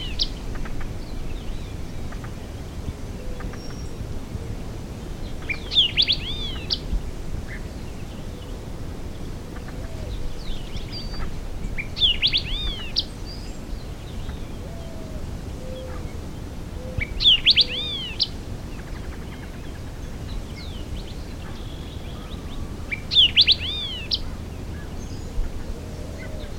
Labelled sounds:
White-eyed Vireo (Vireo griseus)
- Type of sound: song